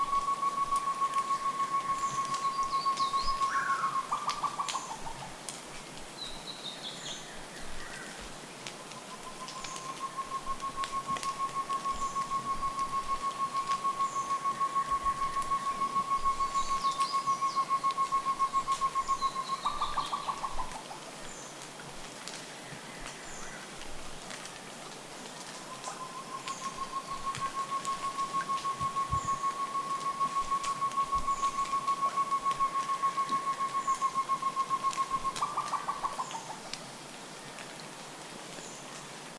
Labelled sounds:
Short-tailed Antthrush (Chamaeza campanisona)
- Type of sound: song